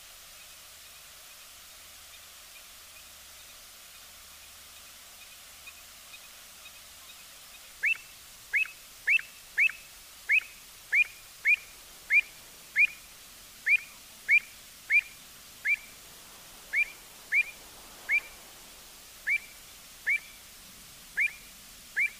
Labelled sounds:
Pied Avocet (Recurvirostra avosetta)